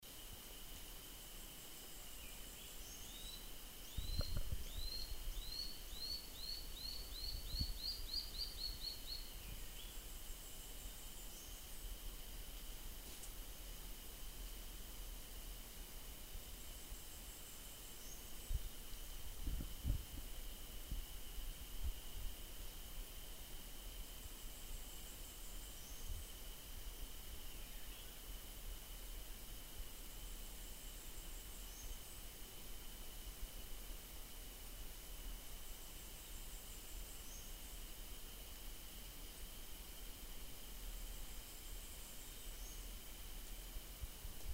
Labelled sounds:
Lanceolated Monklet (Micromonacha lanceolata)
- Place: RNA Arrierito Antioqueño, Anorí, Antioquia, Colombia
- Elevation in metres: 1750
- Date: 2010-10-13 7:30